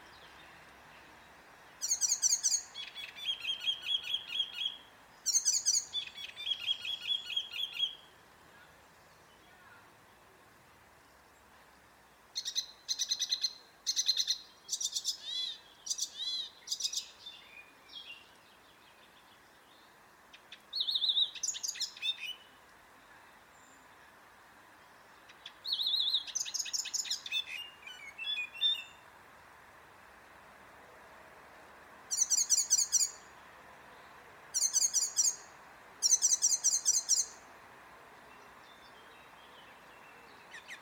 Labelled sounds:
Icterine Warbler (Hippolais icterina)
- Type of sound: song